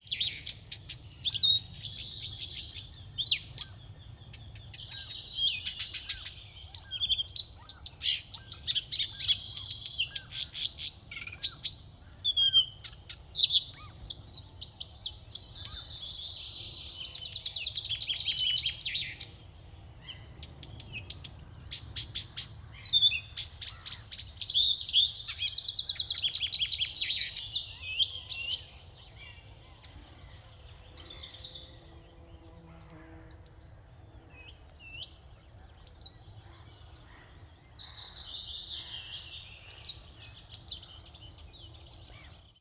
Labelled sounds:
Blyth's Reed Warbler (Acrocephalus dumetorum)
- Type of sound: song
- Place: Holmögadd, Västerbottens län, Sweden
- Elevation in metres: 0
- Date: 2019-05-19 09:00